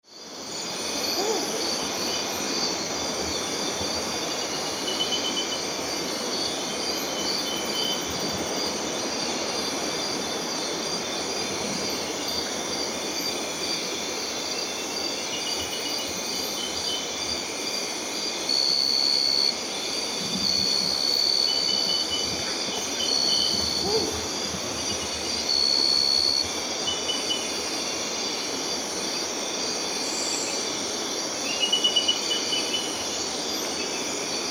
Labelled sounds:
Black-banded Owl (Strix huhula)
- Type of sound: call
- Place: Pantiacolla Lodge, Madre de Dios, Peru
- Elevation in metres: 420
- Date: 2019-09-26 19:02
- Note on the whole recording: See XC544922